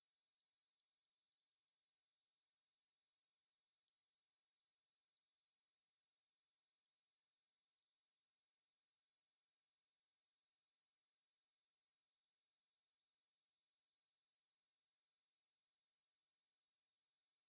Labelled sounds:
Blue-and-black Tanager (Tangara vassorii)
- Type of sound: call